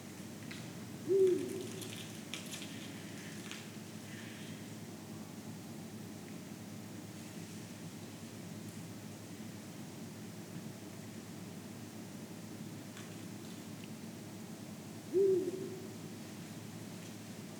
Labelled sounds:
Eurasian Eagle-Owl (Bubo bubo)
- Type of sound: song